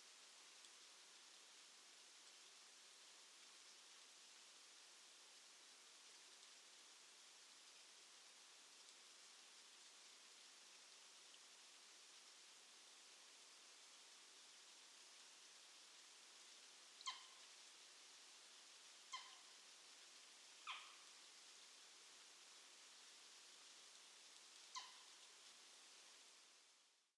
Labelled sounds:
Boreal Owl (Aegolius funereus)
- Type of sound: call